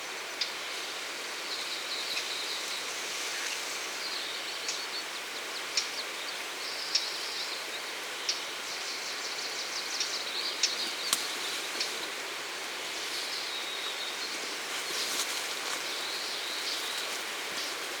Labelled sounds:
Lesser Whitethroat (Curruca curruca)
- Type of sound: call
- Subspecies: blythi
- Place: Slyudyansky District, Irkutskaya oblast, Russian Federation
- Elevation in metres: 500
- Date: 2019-06-26 05:00